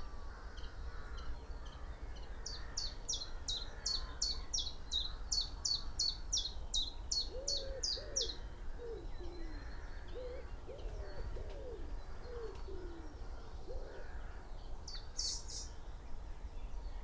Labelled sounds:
Carrion Crow (Corvus corone)